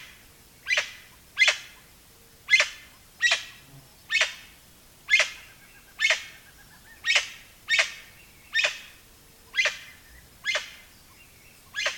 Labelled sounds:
Colombian Chachalaca (Ortalis columbiana)
- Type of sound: call